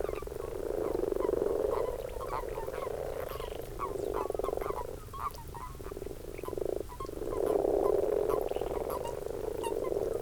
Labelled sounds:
Common Frog (Rana temporaria)
- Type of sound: advertisement call